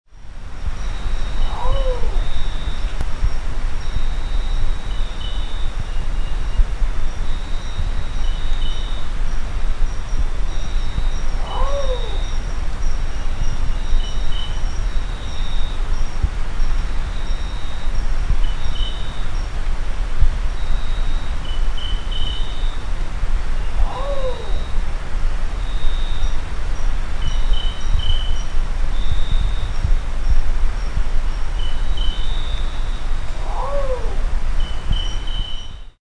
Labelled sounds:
Long-tailed Potoo (Nyctibius aethereus)
- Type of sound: song
- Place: Pantiacolla Lodge, Manu, Madre de Dios, Peru
- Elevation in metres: 450
- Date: 2010-08-05 04:10
- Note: Singing from nest (or very close to it)